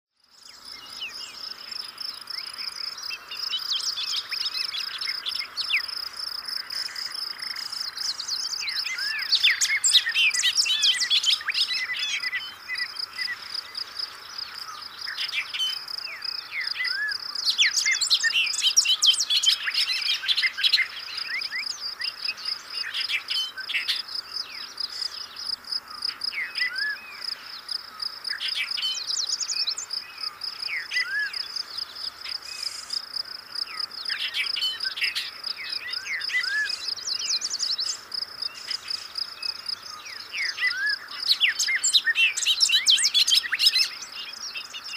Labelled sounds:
Bobolink (Dolichonyx oryzivorus)
- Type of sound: call, song
- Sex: male
- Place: Laudholm Farms, Wells, Maine, United States
- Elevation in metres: 10
- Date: 2012-05-18 08:33
- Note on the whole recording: some chuck calls mix in, some calling apparently from other birds on bushes by grasslands